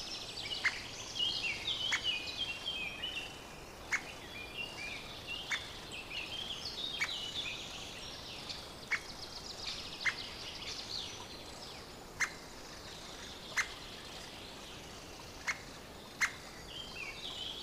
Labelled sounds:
Eurasian Three-toed Woodpecker (Picoides tridactylus)